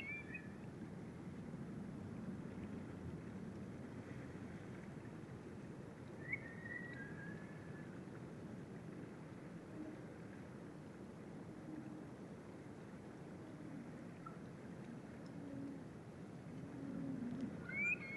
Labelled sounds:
Eurasian Curlew (Numenius arquata)
- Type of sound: nocturnal flight call